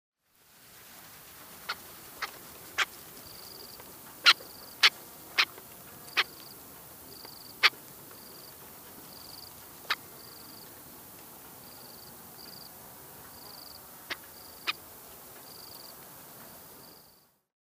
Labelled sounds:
Western Cattle Egret (Bubulcus ibis)
- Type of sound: call
- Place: Colorado Indian Reservation, La Paz County, Arizona, United States
- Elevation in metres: 90
- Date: 2018-01-17 13:22
- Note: several hundred in field